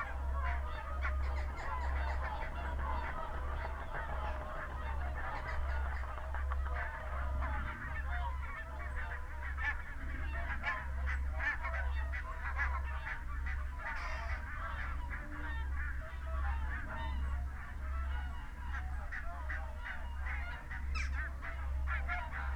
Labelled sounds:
Barnacle Goose (Branta leucopsis)